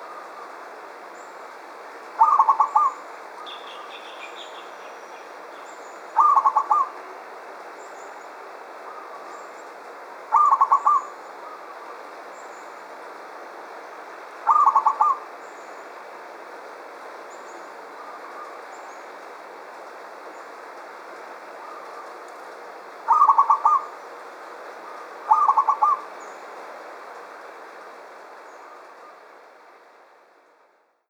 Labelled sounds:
Zebra Dove (Geopelia striata)
- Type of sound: song